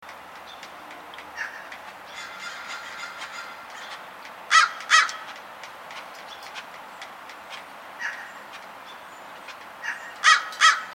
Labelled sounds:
American Crow (Corvus brachyrhynchos)
- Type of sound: call
- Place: 2310 North Wygant Street, North Portland, Multnomah County, Oregon, United States
- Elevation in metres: 60
- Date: 2018-12-28 09:22